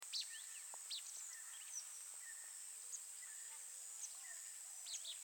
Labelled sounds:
Richard's Pipit (Anthus richardi)
- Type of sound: call
- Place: Kiat Ngong wetland, Laos
- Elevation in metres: 150
- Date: 2008-12-20 06:00